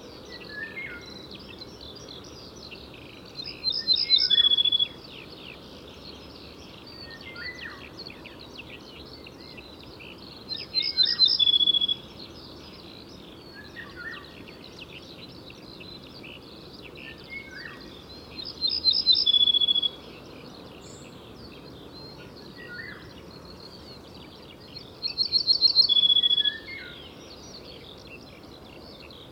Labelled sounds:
Ortolan Bunting (Emberiza hortulana)
- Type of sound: song